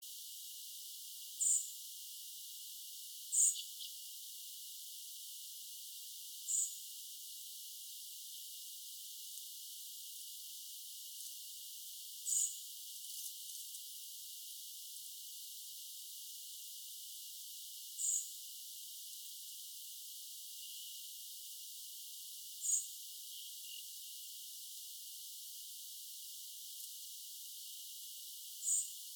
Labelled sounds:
Common Blackbird (Turdus merula)
- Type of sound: call
- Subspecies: merula
- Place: Cheboksary, gorod Cheboksary, Республика Чувашская - Чувашия, Russian Federation
- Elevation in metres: 190
- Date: 2014-11-20 11:00